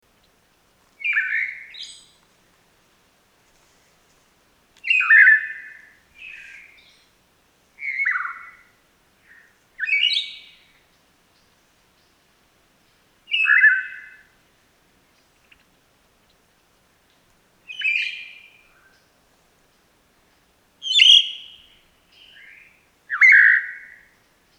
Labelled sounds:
Amami Thrush (Zoothera major)
- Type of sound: song
- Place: Kinsakubaru, Amami-Oshima, Kagoshima Prefecture, Japan
- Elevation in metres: 320
- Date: 2013-12-14 06:40
- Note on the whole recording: natural vocalization; song from an unseen bird in dense primary forest